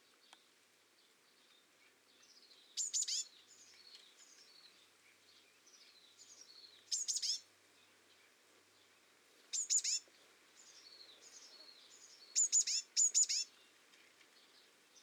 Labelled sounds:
Azure Tit (Cyanistes cyanus)